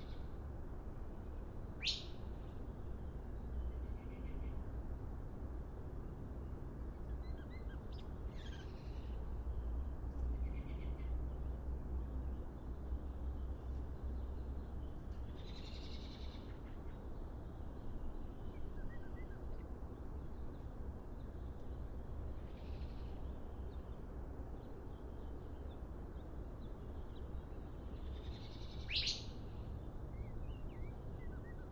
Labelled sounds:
Curve-billed Thrasher (Toxostoma curvirostre)